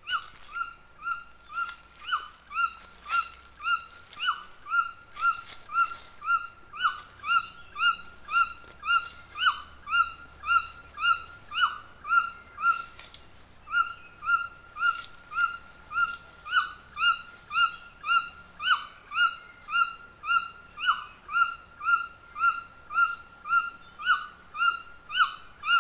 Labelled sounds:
White-throated Toucan (Ramphastos tucanus)
- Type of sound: song